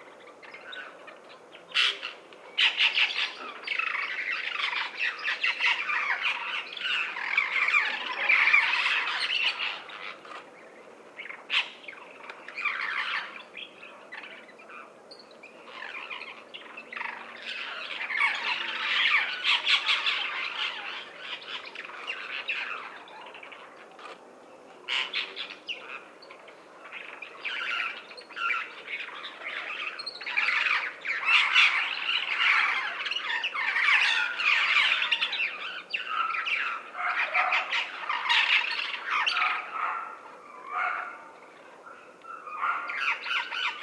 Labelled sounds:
White-fronted Amazon (Amazona albifrons)